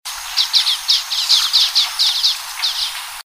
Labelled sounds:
Common Waxbill (Estrilda astrild)
- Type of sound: song
- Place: Ubajara, Ceara, Brazil
- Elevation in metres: 850
- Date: 2013-05-13 16:30